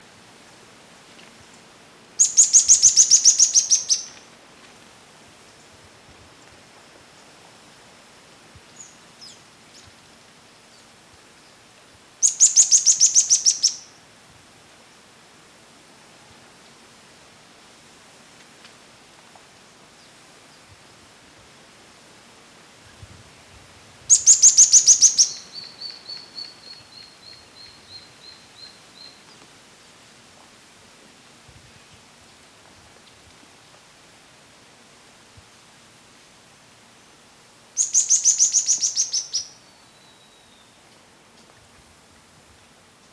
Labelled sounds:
Streaked Xenops (Xenops rutilans)
- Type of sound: call
- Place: Algulhas Negras road, Rio de Janeiro, Brazil
- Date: 2004-07-30 17:00
- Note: ID certainty 100%. (Archiv. tape 328 side A track 30 seq. A)